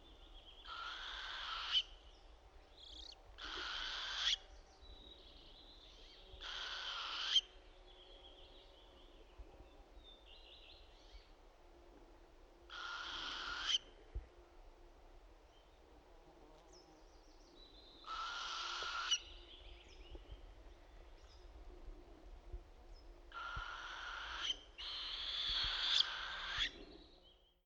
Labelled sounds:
Northern Hawk-Owl (Surnia ulula)
- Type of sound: call